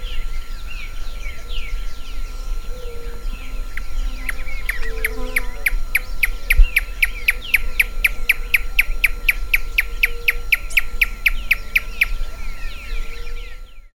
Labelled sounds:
Maranon Crescentchest (Melanopareia maranonica)
- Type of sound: song